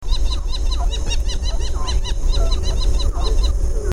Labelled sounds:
Wattled Jacana (Jacana jacana)
- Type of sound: song
- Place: Alto Alegre do Pindaré, Maranhao, Brazil
- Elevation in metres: 20
- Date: 2011-07-08 15:00